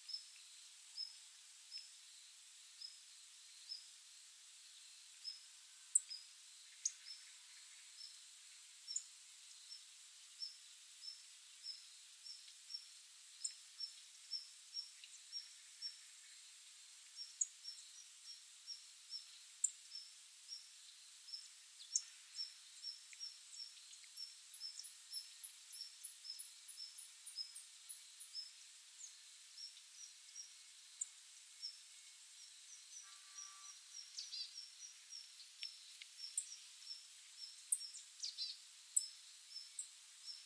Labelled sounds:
Yellow-throated Bunting (Emberiza elegans)
- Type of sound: call
- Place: Pohang-si, Gyeongsangbuk-do, South Korea
- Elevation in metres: 50
- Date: 2014-10-18 09:00